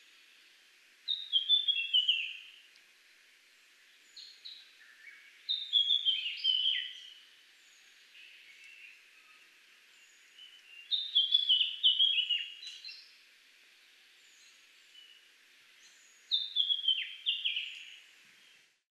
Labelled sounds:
Sharpe's Akalat (Sheppardia sharpei)
- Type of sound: song